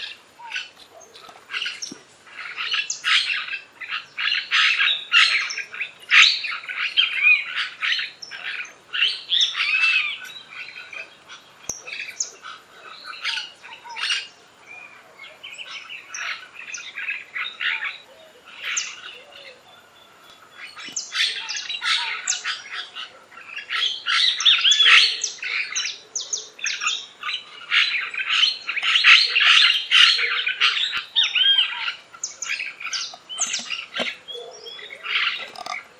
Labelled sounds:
Blue-headed Parrot (Pionus menstruus)
- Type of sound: song